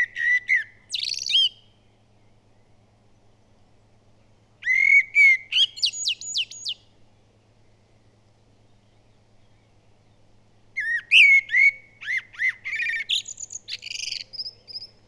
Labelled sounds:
Common Blackbird (Turdus merula)
- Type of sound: song